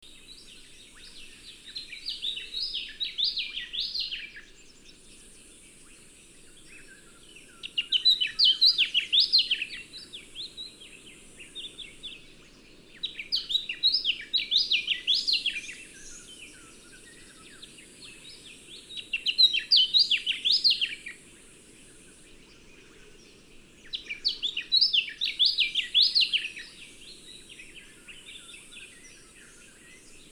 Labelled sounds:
Mount Cameroon Speirops (Zosterops melanocephalus)
- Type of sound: song
- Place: Mount Cameroon, Cameroon
- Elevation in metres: 2800
- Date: 2005-02-06 08:00